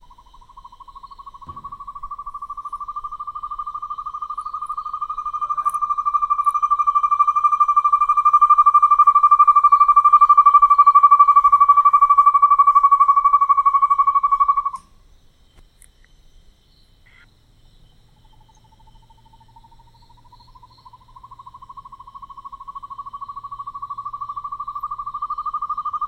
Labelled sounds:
Asian Barred Owlet (Glaucidium cuculoides)
- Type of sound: song
- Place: on the edge of Khao Yai NP, Thailand
- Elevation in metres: 460
- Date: 2014-01-02 21:00